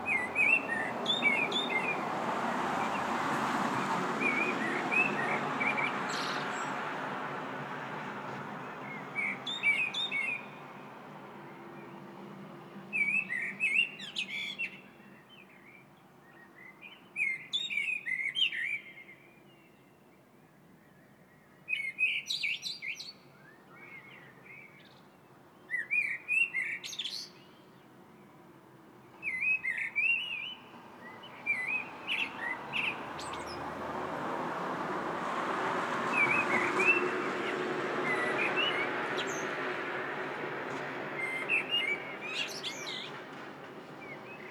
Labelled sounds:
Common Blackbird (Turdus merula)